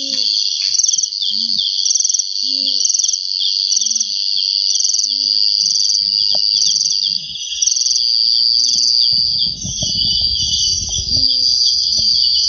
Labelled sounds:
Rufous Fishing Owl (Scotopelia ussheri)
- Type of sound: call